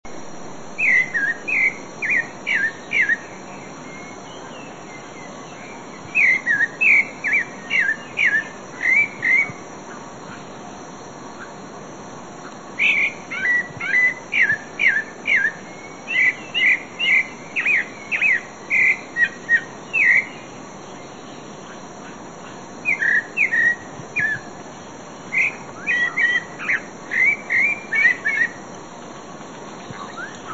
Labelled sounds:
Pale-breasted Thrush (Turdus leucomelas)
- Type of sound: song
- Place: Iguazu National Park, Misiones, Argentina
- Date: 1992-11-12